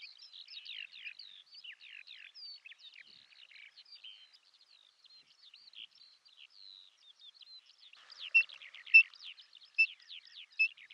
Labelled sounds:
Eurasian Dotterel (Charadrius morinellus)